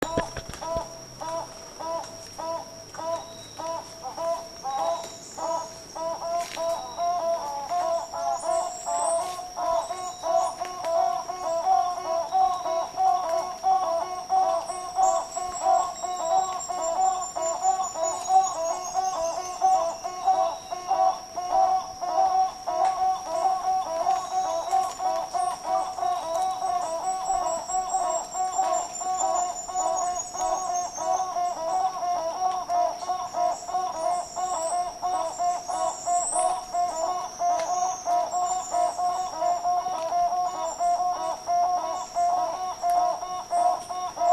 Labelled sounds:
Toucan Barbet (Semnornis ramphastinus)
- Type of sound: song
- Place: Reserva Natural río Ñambí, Vereda el Barro, Altaquer, Barbacoas, Nariño., Colombia
- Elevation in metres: 1400
- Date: 2016-08-12 08:00